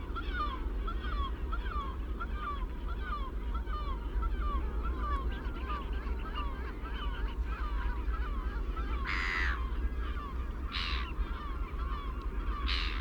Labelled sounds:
Black-headed Gull (Chroicocephalus ridibundus)